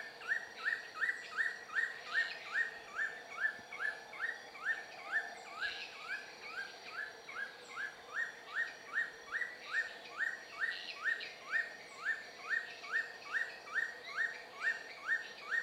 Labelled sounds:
Buff-throated Woodcreeper (Xiphorhynchus guttatus)